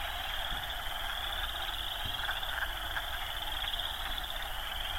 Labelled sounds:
Great Horned Owl (Bubo virginianus)
- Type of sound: call
- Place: Wood Buffalo (near Fort McMurray), Division No. 16, Alberta, Canada
- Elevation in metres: 260
- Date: 2016-05-03 21:30
- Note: In the background, besides the boreal and wood frogs, I can hear hooting (pretty faint) in a pattern that reminds me of a great horned owl. What do you think? Is that a GHOW? Thanks a lot for your help